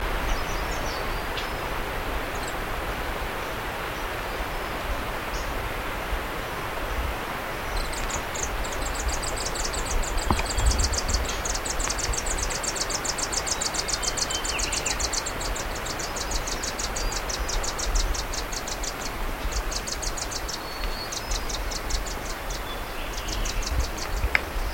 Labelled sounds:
Manipur Fulvetta (Fulvetta manipurensis)
- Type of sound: call
- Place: Tonkin; Fansipan Mts., near Sapa, O Qui Ho, Vietnam
- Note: Previously published on AVoCet as AV4800. Certainty: 100%. ID determined by: not specifically indicated; recordist normally sees birds recorded and indicates if any question; matches description in Birds of South Asia. GPS: estimate from Google Earth. Recorded 22-24 Oct 1997